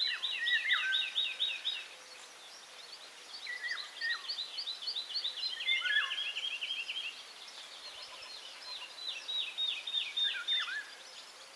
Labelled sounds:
Woodlark (Lullula arborea)
- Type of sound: song